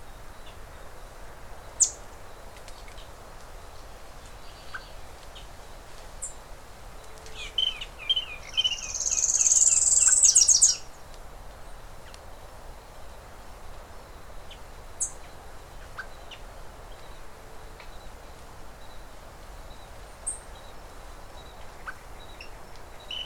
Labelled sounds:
Tropical Parula (Setophaga pitiayumi)
- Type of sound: song